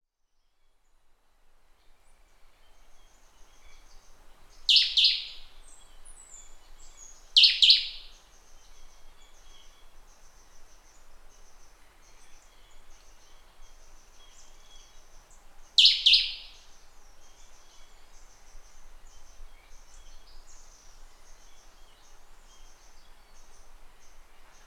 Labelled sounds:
Beautiful Jay (Cyanolyca pulchra)
- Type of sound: song
- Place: Montezuma Peak Road, Pueblo Rico, Risaralda, W Andes - Tatama National Park, Colombia
- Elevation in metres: 1700